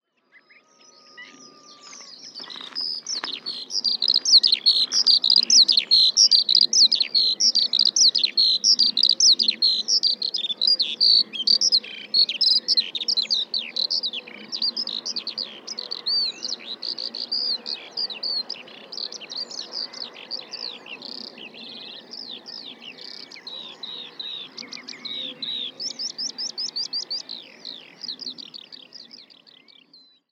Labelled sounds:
Eurasian Skylark (Alauda arvensis)
- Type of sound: song
- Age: adult
- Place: La Barre-de-Monts, Vendée, Pays de la Loire, lim43, France
- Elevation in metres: 0
- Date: 2022-04-21 08:23